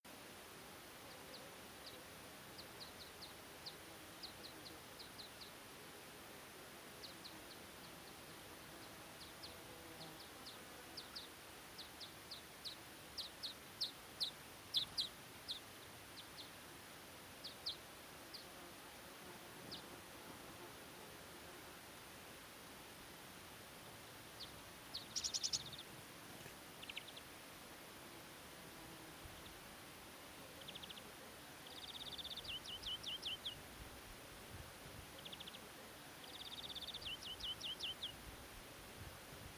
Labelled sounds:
European Greenfinch (Chloris chloris)
- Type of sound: call, flight call, song
- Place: Arnhem, Arnhem, Gelderland, Netherlands
- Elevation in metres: 80
- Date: 2015-05-29 07:00
- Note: three types of calls from two birds